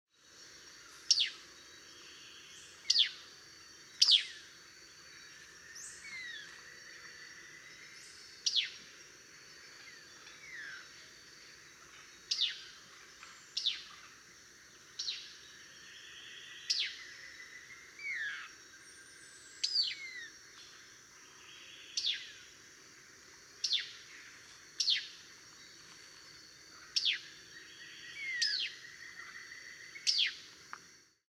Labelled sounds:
Black-chinned Antbird (Hypocnemoides melanopogon)
- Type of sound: call
- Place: Chocopot, Paramaribo outskirts, Suriname
- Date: 2014-03-08 08:30